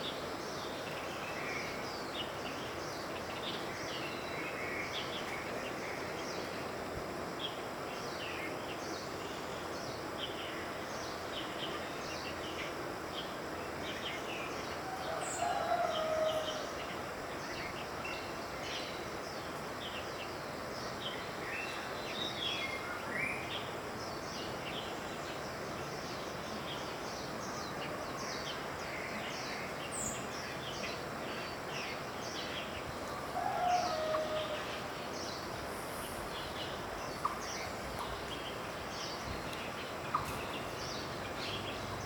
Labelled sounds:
Taiwan Barbet (Psilopogon nuchalis)